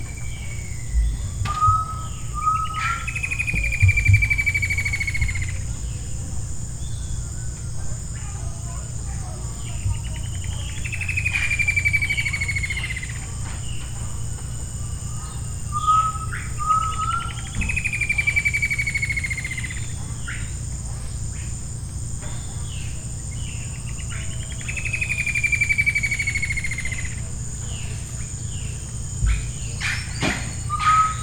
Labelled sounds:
Straight-billed Woodcreeper (Dendroplex picus)
- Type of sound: song
- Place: CICRA, PE, Peru
- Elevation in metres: 350
- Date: 2007-09-26 15:28
- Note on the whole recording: track T1338. Habitat: Clearing. Weather: humid, cloudy/smoky. Perch height: 25m. Distance to observer: 30m. Id-ed by: Voice. Sex of main vocalizer: ?. Number vocalizing: 1